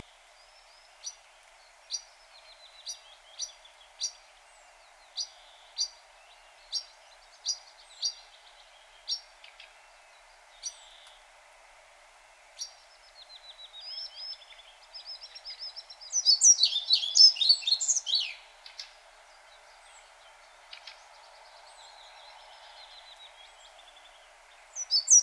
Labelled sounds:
European Pied Flycatcher (Ficedula hypoleuca)
- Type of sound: call, song
- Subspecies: hypoleuca
- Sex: male
- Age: adult
- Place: Straumsbukta SNI, Norway
- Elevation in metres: 10
- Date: 2023-06-10 06:00
- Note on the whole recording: Blimp left close to nestbox in birch forest